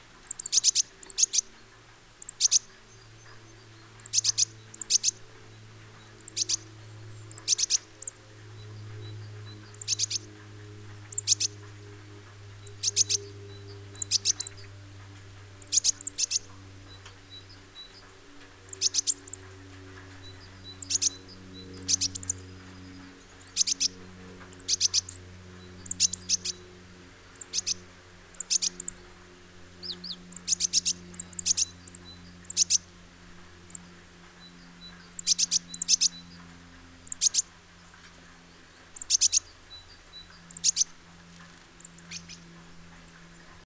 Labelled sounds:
Great Tit (Parus major)
- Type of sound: call